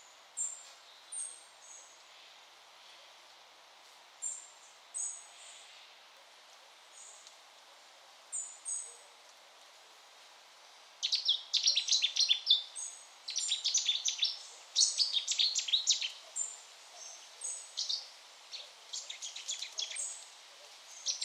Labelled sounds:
Cetti's Warbler (Cettia cetti)
- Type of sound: song